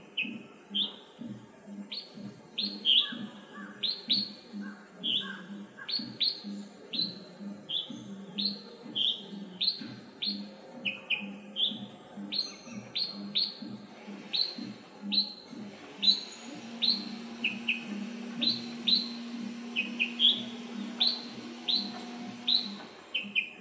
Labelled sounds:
Red-whiskered Bulbul (Pycnonotus jocosus)
- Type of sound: call